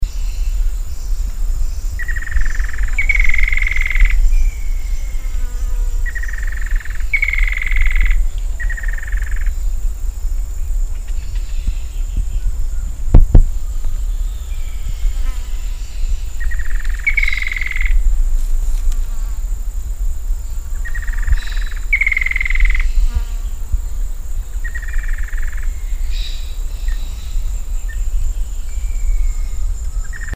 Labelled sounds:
Black-and-white Antbird (Myrmochanes hemileucus)
- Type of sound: song
- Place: Ilha dos Búfalos, Rio Madeira, Porto Velho, Rondônia, Brazil
- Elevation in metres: 70
- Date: 2013-06-26 15:53
- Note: A couple. Várzea within Búfalos Island, Rio Madeira